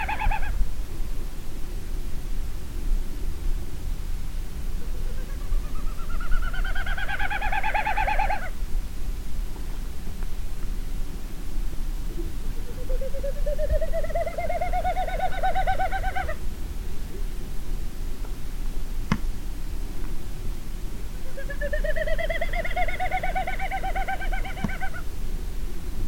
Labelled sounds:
Wilson's Snipe (Gallinago delicata)
- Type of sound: song